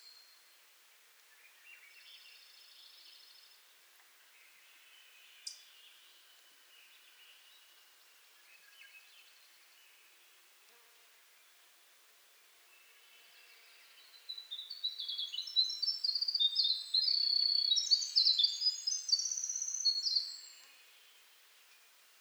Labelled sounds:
Winter Wren (Troglodytes hiemalis)
- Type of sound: song